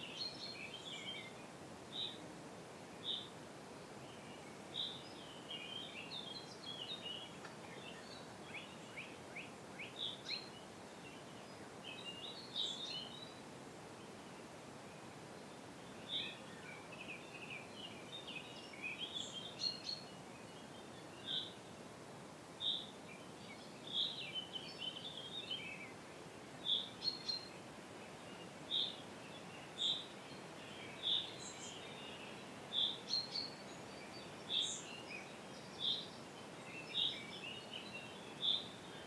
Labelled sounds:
Common Chaffinch (Fringilla coelebs)
- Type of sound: call